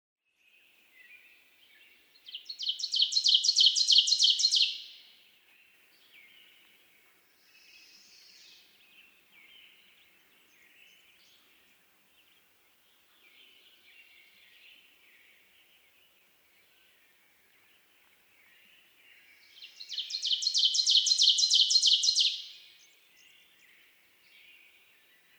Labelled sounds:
Ovenbird (Seiurus aurocapilla)
- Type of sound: song
- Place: Road 2182, Nicolet National Forest (north of Argonne), Wisconsin, United States
- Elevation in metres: 500
- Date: 2011-05-25 06:41